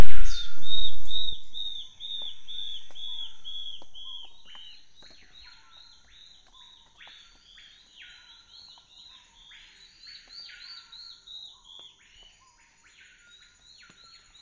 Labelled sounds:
Black-faced Antbird (Myrmoborus myotherinus)
- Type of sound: song
- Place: Anavilhanas Archipelago, Brazil
- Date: 2009-04-06
- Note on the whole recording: track T1944